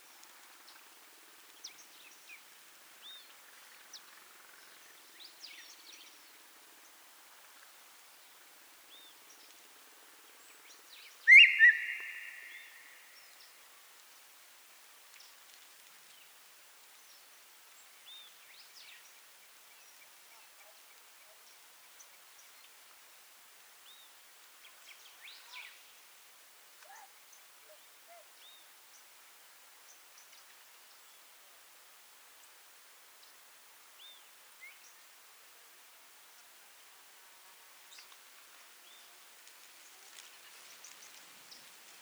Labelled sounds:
Huayco Tinamou (Rhynchotus maculicollis)
- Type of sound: song